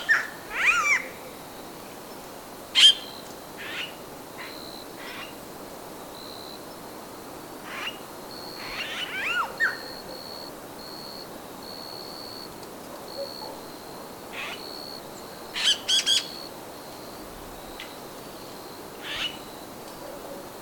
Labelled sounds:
Northern Mountain Cacique (Cacicus leucoramphus)
- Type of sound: call